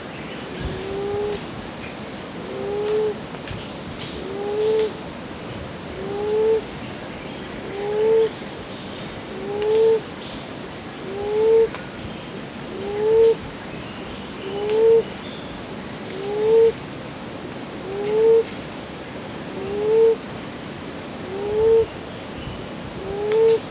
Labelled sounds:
Common Emerald Dove (Chalcophaps indica)
- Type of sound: song